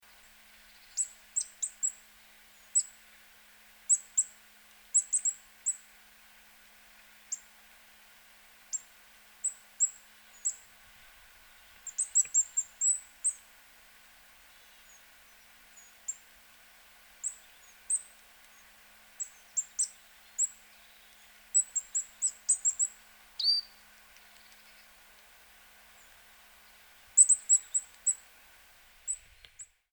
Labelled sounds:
Coal Tit (Periparus ater)
- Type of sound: call
- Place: Gmina Lipowiec Kościelny, Mława County, Masovian Voivodeship, Poland
- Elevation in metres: 160
- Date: 2013-12-16 11:00